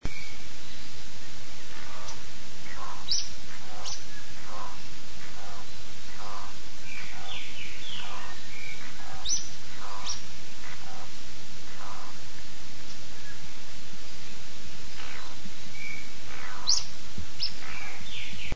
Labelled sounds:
Spot-billed Toucanet (Selenidera maculirostris)
- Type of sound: song
- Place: Aug. Rushi, Brazil
- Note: duetting pair